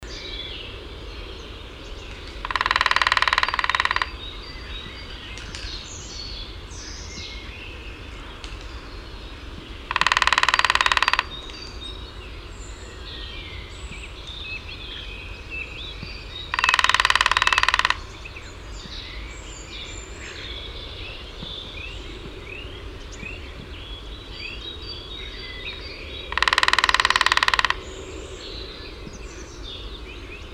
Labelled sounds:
Lesser Spotted Woodpecker (Dryobates minor)
- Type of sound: drumming
- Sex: female
- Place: Samlenbroek Oost, Enschede, Overijssel, Netherlands
- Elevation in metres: 50
- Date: 2020-04-18 09:27